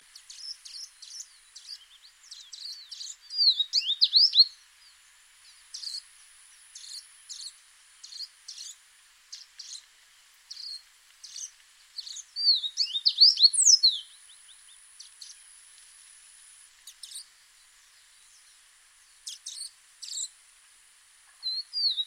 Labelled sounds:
Ruddy-breasted Seedeater (Sporophila minuta)
- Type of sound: song
- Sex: male
- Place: Pijijiapan, Chiapas, Mexico
- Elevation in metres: 0
- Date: 2017-09-05 11:30
- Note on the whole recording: wildtronics mono amplified DR 05 bird of second year, brown plumage with blackish bill